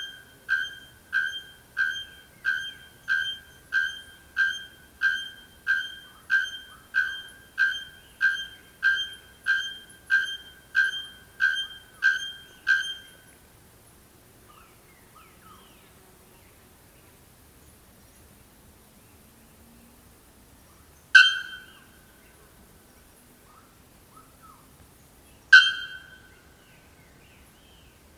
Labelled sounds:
Bare-throated Bellbird (Procnias nudicollis)
- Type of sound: song